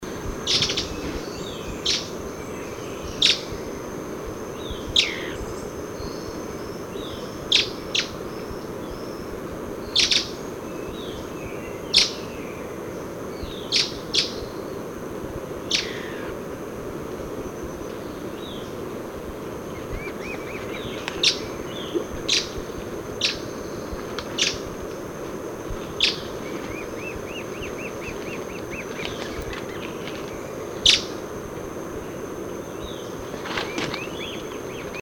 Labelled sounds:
Bicolored Antbird (Gymnopithys bicolor)
- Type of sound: call
- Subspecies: aequatorialis
- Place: Esmeraldas: 7 km WNW Lita, Ecuador
- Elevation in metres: 750
- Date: 1992-08-20